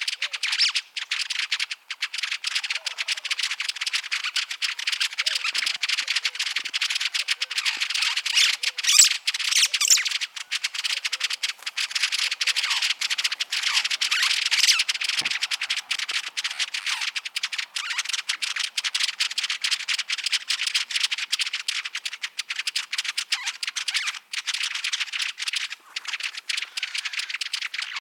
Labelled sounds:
White-browed Sparrow-Weaver (Plocepasser mahali)
- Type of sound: alarm call